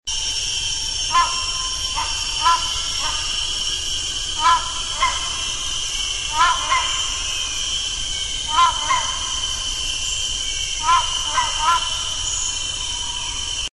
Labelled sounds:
Rhinoceros Hornbill (Buceros rhinoceros)
- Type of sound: call
- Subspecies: borneoensis
- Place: Sungai Wain Protection Forest, East Kalimantan, Borneo, Indonesia
- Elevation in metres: 50
- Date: 2005-04-22